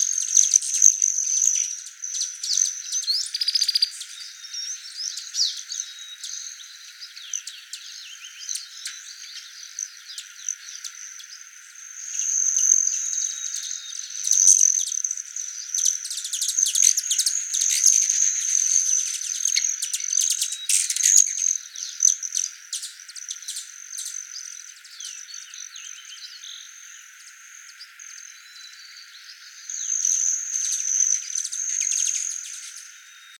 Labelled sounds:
Broad-tailed Hummingbird (Selasphorus platycercus)
- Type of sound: call